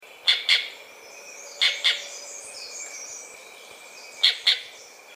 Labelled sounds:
Inca Jay (Cyanocorax yncas)
- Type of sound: call
- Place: La Azulita, Mérida, Venezuela
- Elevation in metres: 1500
- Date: 2009-02-25